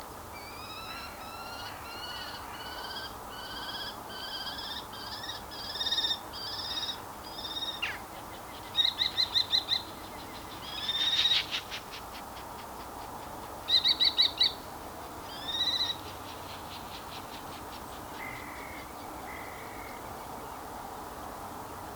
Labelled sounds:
Common Kestrel (Falco tinnunculus)
- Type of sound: alarm call, call
- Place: Davron, Yvelines, Île-de-France, France
- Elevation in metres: 110
- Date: 2021-08-25 06:00